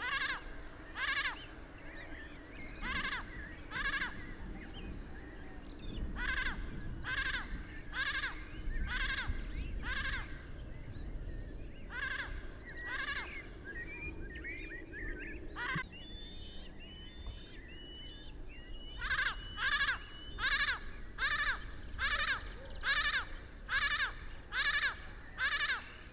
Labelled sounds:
Yellow-headed Amazon (Amazona oratrix)
- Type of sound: call